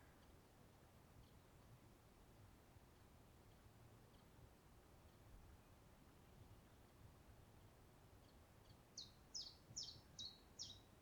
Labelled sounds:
Common Chiffchaff (Phylloscopus collybita)